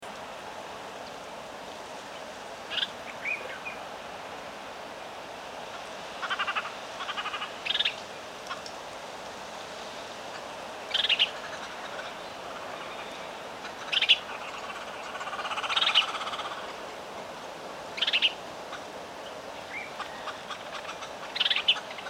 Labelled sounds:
Southern Grey-headed Sparrow (Passer diffusus)
- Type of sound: call
- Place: Hoedspruit, South Africa
- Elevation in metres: 550
- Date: 2020-04-13 06:00